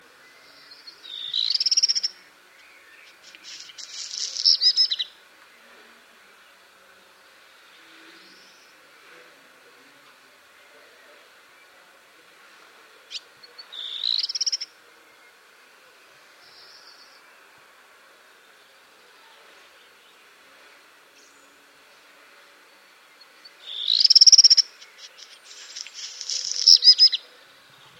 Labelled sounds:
Black Redstart (Phoenicurus ochruros)
- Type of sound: song
- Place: Aujols, Lot, Occitanie, France
- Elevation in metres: 240
- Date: 2019-04-20 20:30